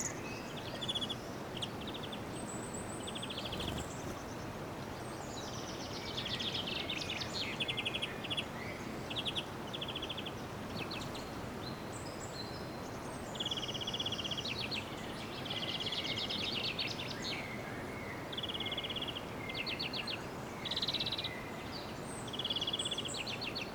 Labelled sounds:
European Greenfinch (Chloris chloris)